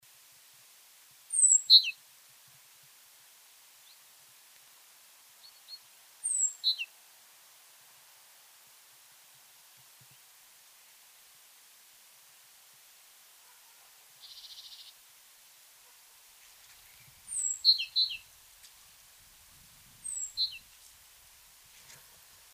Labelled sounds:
Great Tit (Parus major)
- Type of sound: alarm call, song
- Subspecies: major
- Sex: male
- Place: Warszawa (near Warsaw), Warszawa, Masovian Voivodeship, Poland
- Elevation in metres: 90
- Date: 2006-03-11 11:00
- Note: Cleaned